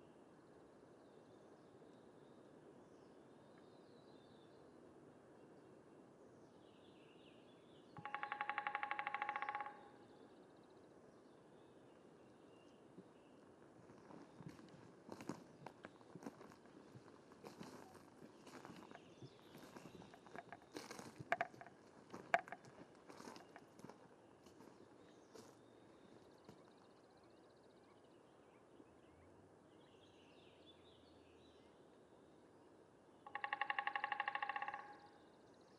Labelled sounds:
American Three-toed Woodpecker (Picoides dorsalis)
- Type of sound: drumming